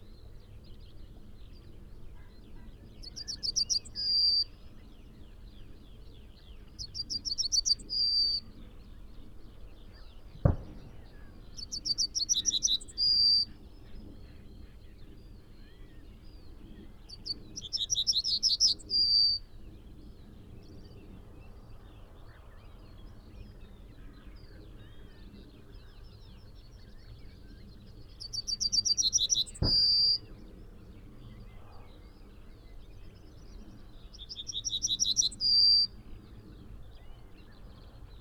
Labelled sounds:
Yellowhammer (Emberiza citrinella)
- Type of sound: song